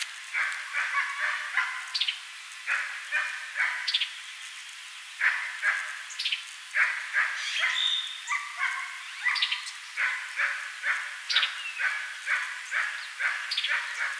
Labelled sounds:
Summer Tanager (Piranga rubra)
- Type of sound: call, dog
- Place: Deportivo Nativitas, Xochimilco, Ciudad de México, Mexico
- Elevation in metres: 2200
- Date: 2019-10-04 09:00